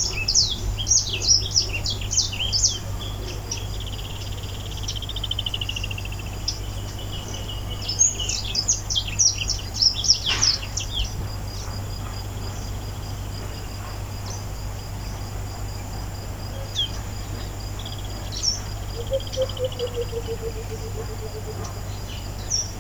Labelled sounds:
White-rumped Seedeater (Crithagra leucopygia)
- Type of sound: song